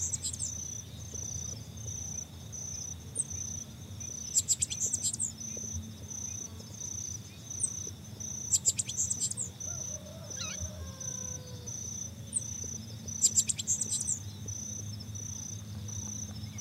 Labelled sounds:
Black-masked Finch (Coryphaspiza melanotis)
- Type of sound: song